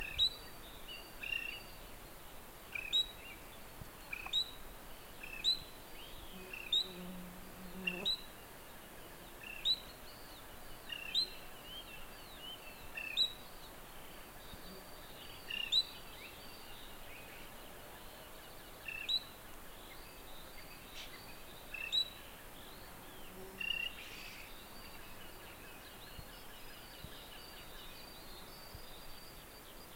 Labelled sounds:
Great Grey Shrike (Lanius excubitor)
- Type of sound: song
- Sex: male
- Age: adult
- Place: Dubrava, Brescki rajon, Brest Region, Belarus
- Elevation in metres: 160
- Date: 2022-05-08 09:23
- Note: What kind of species in the foreground here?